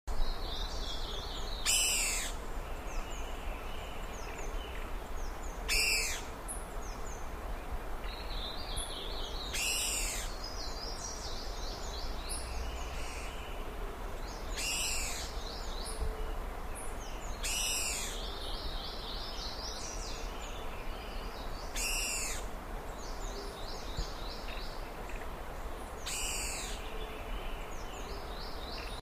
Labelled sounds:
Tufted Antshrike (Mackenziaena severa)
- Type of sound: alarm call
- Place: Rio Tigre, Guatambu, Santa Catarina, Brazil
- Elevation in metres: 290
- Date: 2008-09-26